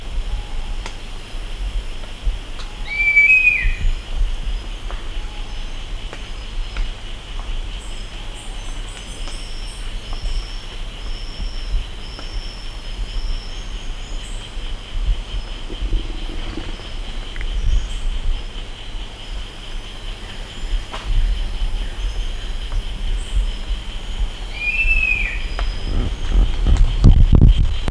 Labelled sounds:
Scaled Fruiteater (Ampelioides tschudii)
- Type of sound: call
- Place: Bilsa Research Station, Ecuador
- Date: 2002-10-09 10:20
- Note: Perch height 20 m. Distance to mike: 20 m. two calls. Habitat: Evergreen foothill forest. Ref: EC04B155